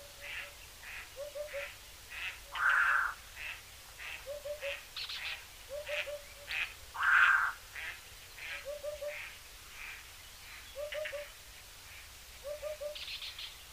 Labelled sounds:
Eurasian Hoopoe (Upupa epops)